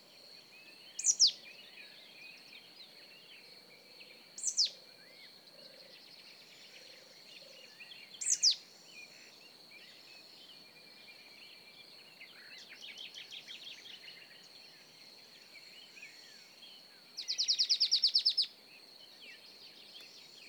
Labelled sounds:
Marsh Tit (Poecile palustris)